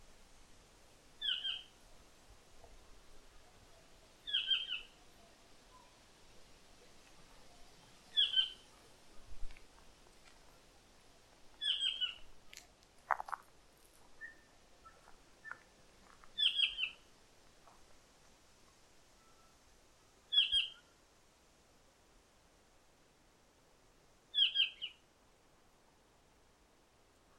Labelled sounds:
Eurasian Golden Oriole (Oriolus oriolus)
- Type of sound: call
- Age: juvenile
- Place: Gmina Sława (near Jodłów), nowosolski, lubuskie, Poland
- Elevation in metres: 70
- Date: 2015-08-23 16:30